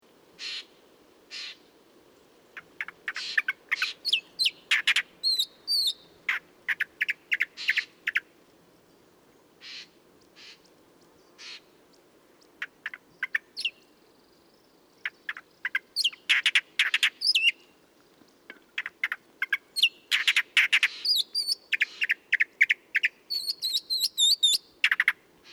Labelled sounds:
Chilean Mockingbird (Mimus thenca)
- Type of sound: song
- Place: PN Yerba Loca, Chile
- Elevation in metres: 2100
- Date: 2014-03-09 08:00